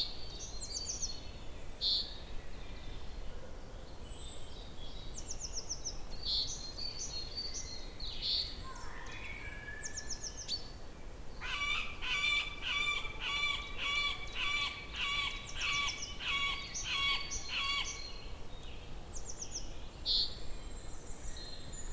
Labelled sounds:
Middle Spotted Woodpecker (Dendrocoptes medius)
- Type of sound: song